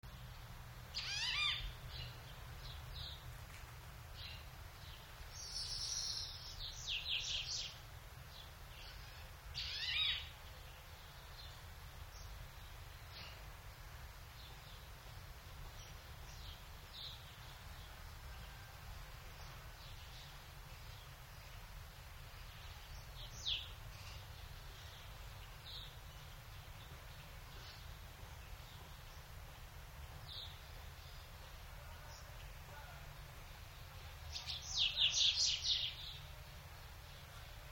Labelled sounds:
House Bunting (Emberiza sahari)
- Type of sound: call, song
- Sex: male
- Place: oualidia, el jadida, marruecos, Morocco
- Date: 2017-06-21
- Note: Sesión de canto 3 del macho de la pareja que residía en la casa en la que unos amigos y yo nos alojamos unos días. los animales al principio se mostraban desconfiados pero al pasar el tiempo se fueron dejando ver y acercar más